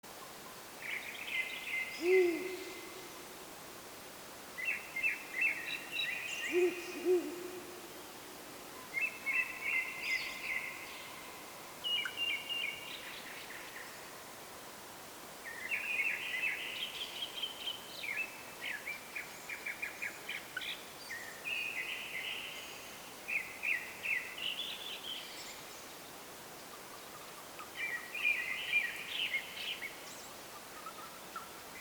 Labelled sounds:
Ural Owl (Strix uralensis)
- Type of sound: song
- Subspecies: nikolskii
- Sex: male
- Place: Mikhaylovskiy rayon, Primorskiy kray, Russian Federation
- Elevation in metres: 260
- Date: 2015-04-24 20:00